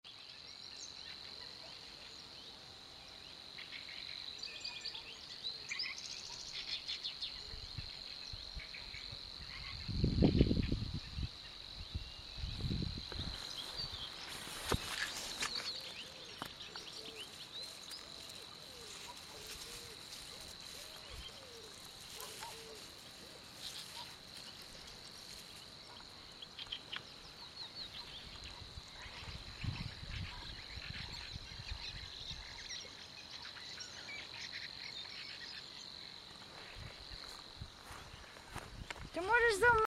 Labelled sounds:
Savi's Warbler (Locustella luscinioides)
- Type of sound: song
- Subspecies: luscinioides
- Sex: male
- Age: adult
- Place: Toky, Pidvolochys'kyi district, Ternopil's'ka oblast, Ukraine
- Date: 2021-05-02 19:17